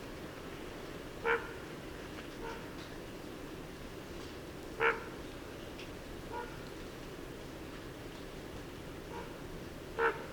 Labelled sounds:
Northern Raven (Corvus corax)
- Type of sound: call